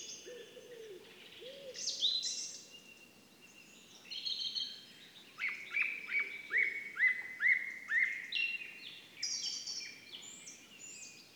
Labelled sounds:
Song Thrush (Turdus philomelos)
- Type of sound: song